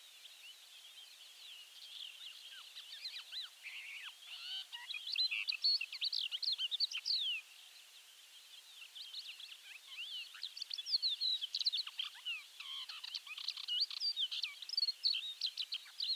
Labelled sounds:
Thekla's Lark (Galerida theklae)
- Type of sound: alarm call, call, flight call, imitation, song
- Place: Tudela (near Ablitas), Navarra, Navarra, Spain
- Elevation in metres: 380
- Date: 2018-07-03 07:00